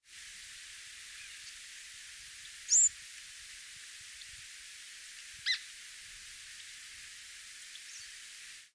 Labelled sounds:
Rusty-bellied Brushfinch (Atlapetes nationi)
- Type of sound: call
- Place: Santa Eulalia Valley, Lima, Peru
- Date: 2008-08-10 06:15
- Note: ID certainty 100%. (Archiv. tape 539 side A track 114 seq. A)